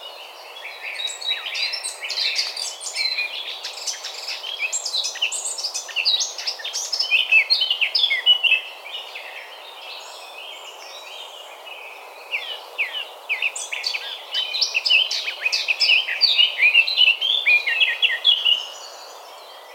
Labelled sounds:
Eurasian Blackcap (Sylvia atricapilla)
- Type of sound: song